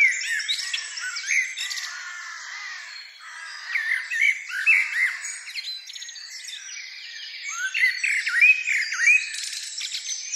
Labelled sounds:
Common Blackbird (Turdus merula)
- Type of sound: song